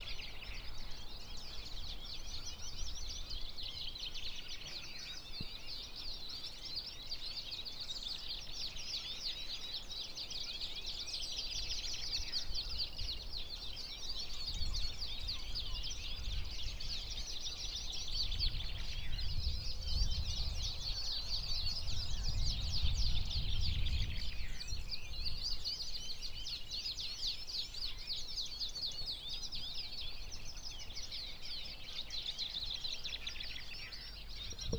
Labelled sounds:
Atlantic Canary (Serinus canaria)
- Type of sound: song
- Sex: male
- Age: adult
- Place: Regatos_Alta, Portugal
- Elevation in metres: 300
- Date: 2023-04-06 10:20